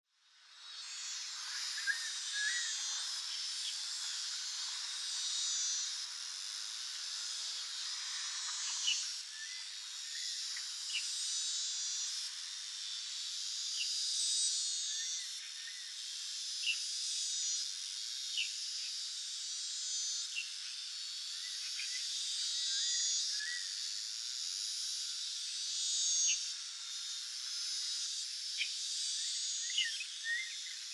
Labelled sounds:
Crested Serpent Eagle (Spilornis cheela)
- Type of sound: song
- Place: Dongping Mountain Park, Xiamen, Fujian, China
- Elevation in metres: 200
- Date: 2020-08-02 09:30